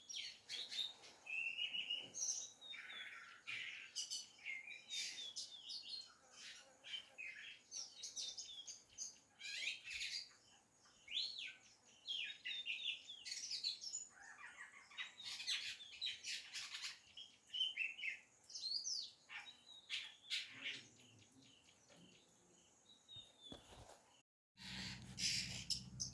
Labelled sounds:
Mocking Cliff Chat (Thamnolaea cinnamomeiventris)